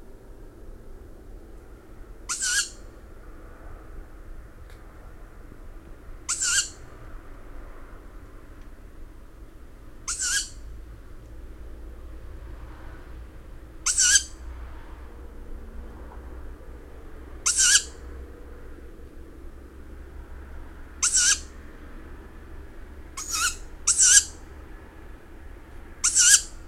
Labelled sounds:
Tawny Owl (Strix aluco)
- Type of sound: begging call